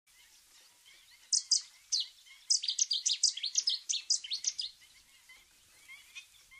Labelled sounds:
Cetti's Warbler (Cettia cetti)
- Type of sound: song
- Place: brazo del este, sevilla, andalucía, Spain
- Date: 2015-01-22